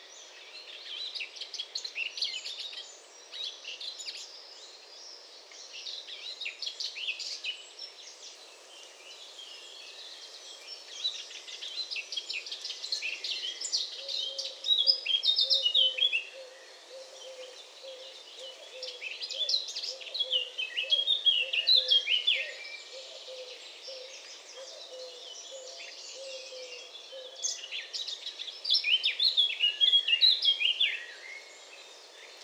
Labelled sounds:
Eurasian Blackcap (Sylvia atricapilla)
- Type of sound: song
- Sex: male
- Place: Plélan-le-Grand, Ille-et-Vilaine, Bretagne, France
- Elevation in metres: 130
- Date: 2021-04-29 11:17
- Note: Recorded with Tascam DR05X and Dodotronic parabole